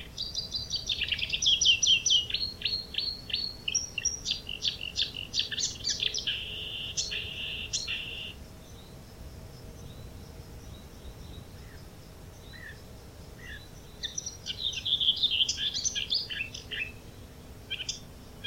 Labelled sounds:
Marsh Warbler (Acrocephalus palustris)
- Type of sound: song